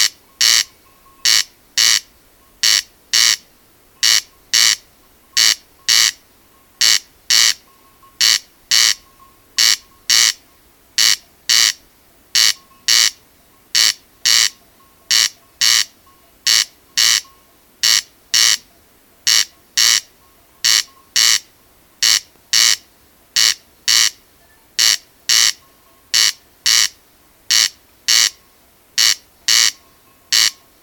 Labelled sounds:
Corn Crake (Crex crex)
- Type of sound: song